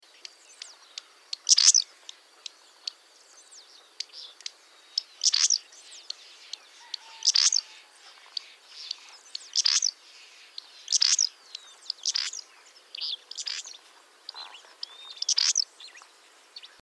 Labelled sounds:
Short-tailed Field Tyrant (Muscigralla brevicauda)
- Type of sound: song
- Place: Chao, Trujillo, Peru
- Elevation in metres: 300
- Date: 2010-01-12 05:50
- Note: song from a perched bird; last strophe is in flight